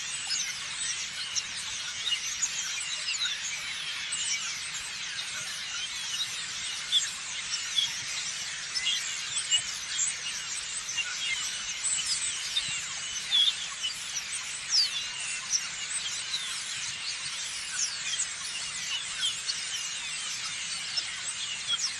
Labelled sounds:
Common Starling (Sturnus vulgaris)